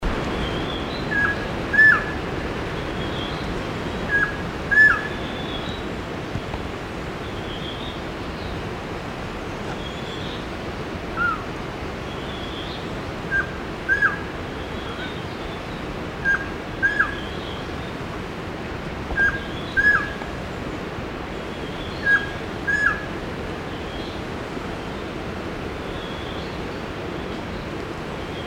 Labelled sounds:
Crested Quetzal (Pharomachrus antisianus)
- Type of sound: song, male song
- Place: Cotopaxi: Río Rayo Valley 2 km WNW La Cantera, Ecuador
- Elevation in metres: 2500
- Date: 1995-08-09 11:00